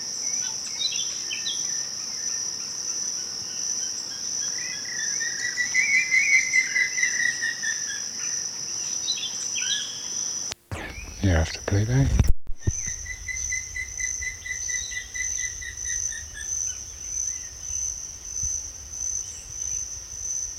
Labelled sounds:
Cocoa Woodcreeper (Xiphorhynchus susurrans)
- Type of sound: song